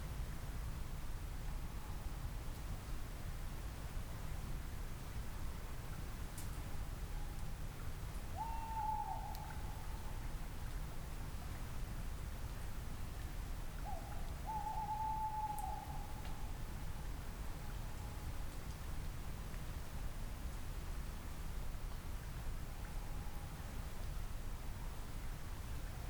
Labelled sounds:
Tawny Owl (Strix aluco)
- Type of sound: song